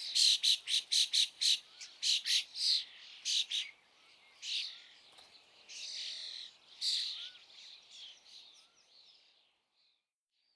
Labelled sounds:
Common Starling (Sturnus vulgaris)
- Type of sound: call